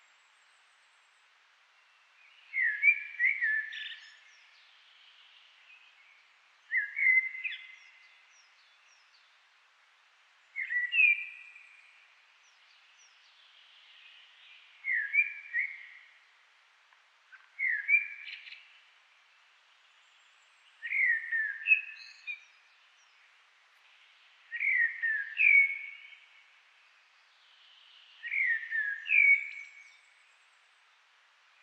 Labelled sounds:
Common Blackbird (Turdus merula)
- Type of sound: song